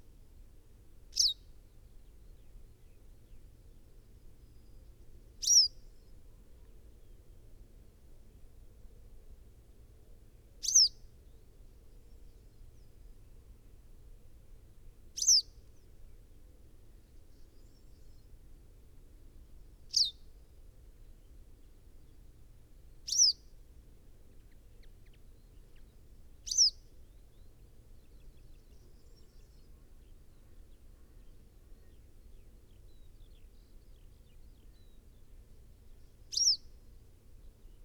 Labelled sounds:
Western Yellow Wagtail (Motacilla flava)
- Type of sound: call